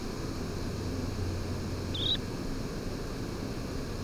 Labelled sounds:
Least Sandpiper (Calidris minutilla)
- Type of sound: nocturnal flight call
- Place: Township Of Cavan Monaghan (near Millbrook), Peterborough County, Ontario, Canada
- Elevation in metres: 260
- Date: 2022-07-30 05:00
- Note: Millbrook NFC Station, 225 ms, 3 - 4 kHz